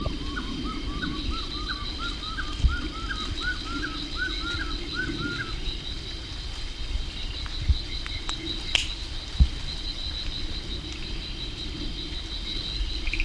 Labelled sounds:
Lyre-tailed Nightjar (Uropsalis lyra)
- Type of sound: song
- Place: Suaita, Santander, Colombia
- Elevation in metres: 1400
- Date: 2003-04-10 19:00